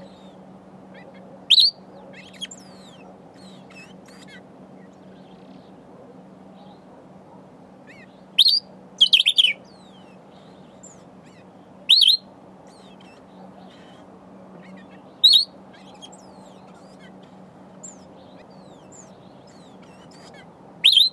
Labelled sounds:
Sombre Greenbul (Andropadus importunus)
- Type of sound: song